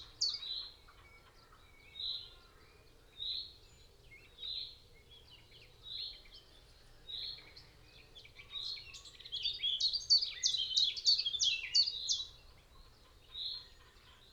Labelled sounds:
Common Chiffchaff (Phylloscopus collybita)
- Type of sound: song